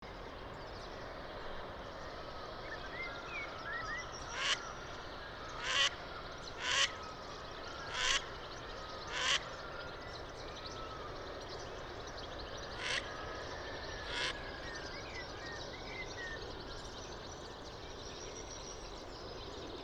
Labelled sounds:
Grey Teal (Anas gracilis)
- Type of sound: call
- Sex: female
- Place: Christchurch, Christchurch City, Canterbury, New Zealand
- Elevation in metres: 0
- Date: 2013-10-20 07:00